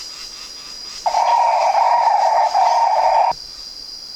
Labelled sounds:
Violet Turaco (Tauraco violaceus)
- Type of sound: call
- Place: Kalakpa Forest, Ghana
- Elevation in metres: 70
- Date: 2018-02-16 10:30